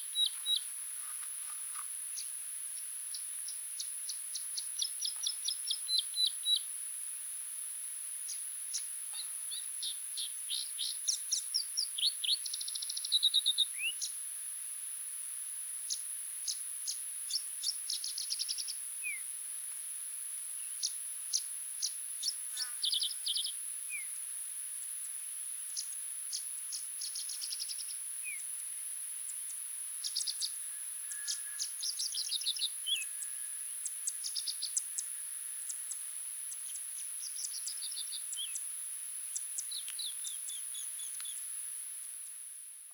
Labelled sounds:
Horsfield's Bush Lark (Mirafra javanica)
- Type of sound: song